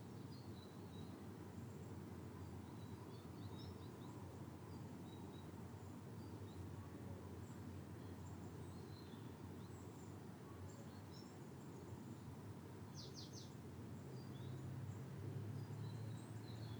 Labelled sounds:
Eurasian Blue Tit (Cyanistes caeruleus)
- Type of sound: call